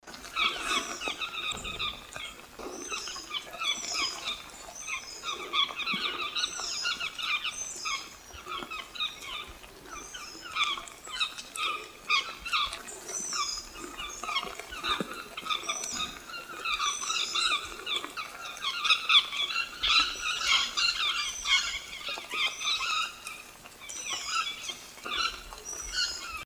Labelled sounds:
Fuertes's Parrot (Hapalopsittaca fuertesi)
- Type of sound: call
- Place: Alrededores de Toche, Cajamarca, Tolima, Colombia
- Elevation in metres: 3400
- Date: 2010-11-10
- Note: Flock feeding